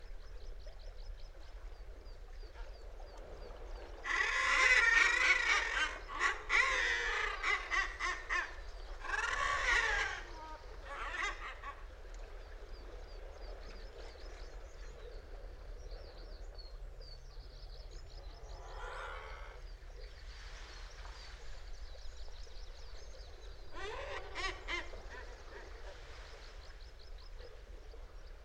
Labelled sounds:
Common Murre (Uria aalge)
- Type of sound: call
- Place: Wicklow, County Wicklow, Ireland
- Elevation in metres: 0
- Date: 2022-05-03 5:16